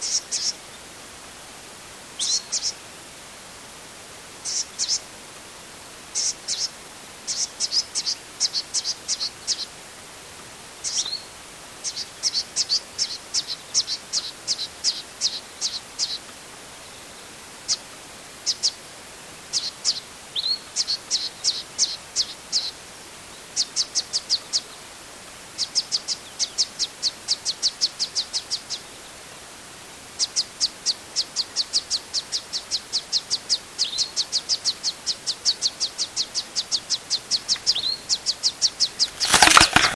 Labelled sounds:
Southern Double-collared Sunbird (Cinnyris chalybeus)
- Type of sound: alarm call